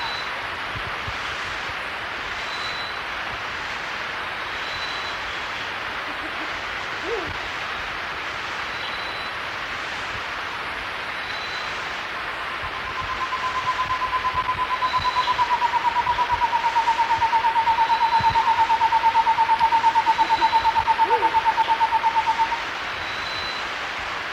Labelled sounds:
Rufescent Screech Owl (Megascops ingens)
- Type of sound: song